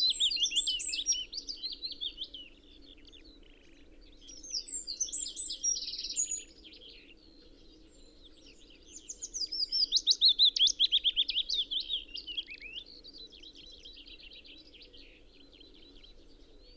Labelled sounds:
Willow Warbler (Phylloscopus trochilus)
- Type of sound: song